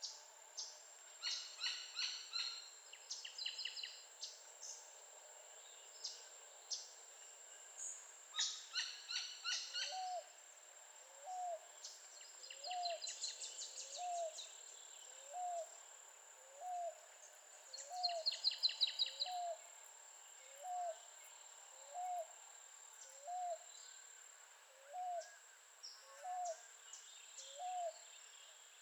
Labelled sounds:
Common Ground Dove (Columbina passerina)
- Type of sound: song